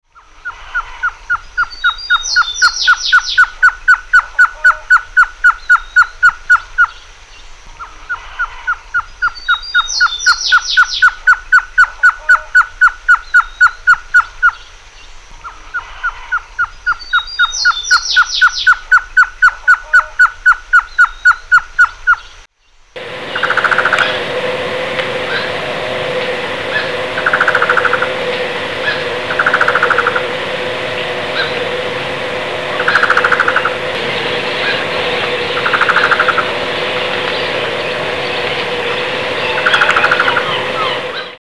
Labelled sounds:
Blue-crowned Trogon (Trogon curucui)
- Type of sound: call
- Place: Recanto Ecológico Rio da Prata, Jardim, Mato Grosso do Sul, Brazil
- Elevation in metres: 310
- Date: 2002-06-10 10:00